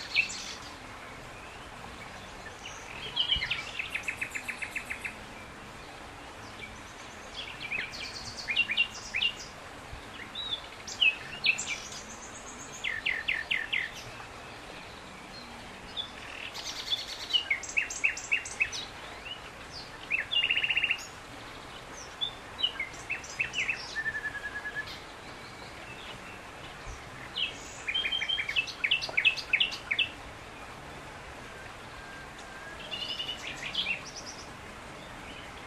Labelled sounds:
Common Nightingale (Luscinia megarhynchos)
- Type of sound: song